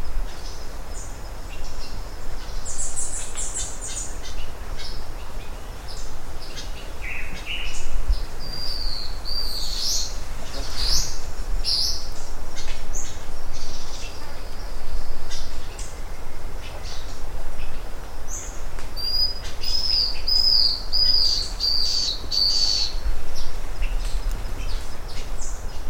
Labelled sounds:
Scaled Antbird (Drymophila squamata)
- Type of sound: song